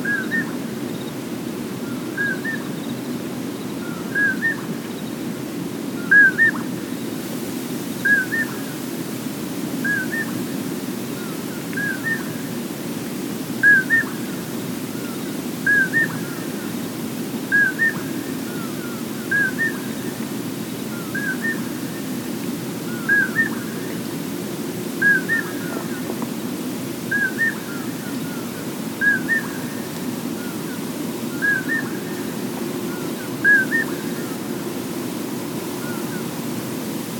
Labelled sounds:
Common Poorwill (Phalaenoptilus nuttallii)
- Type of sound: song